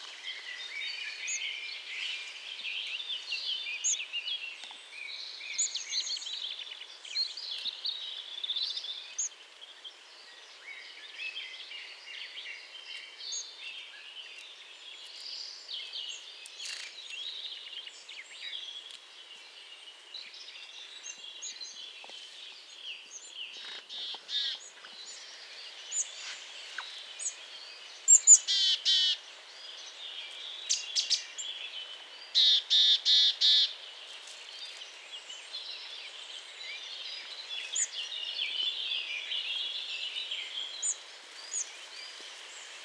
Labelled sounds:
Willow Tit (Poecile montanus)
- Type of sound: alarm call, call, thin call
- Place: Longchaumois, Jura, Bourgogne Franche-Comté, France
- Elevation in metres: 1400
- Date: 2018-06-27 06:30